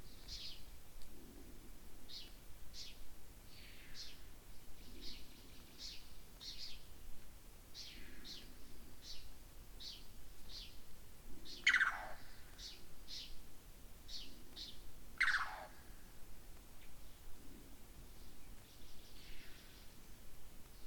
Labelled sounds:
Rwenzori Turaco (Gallirex johnstoni)
- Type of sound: call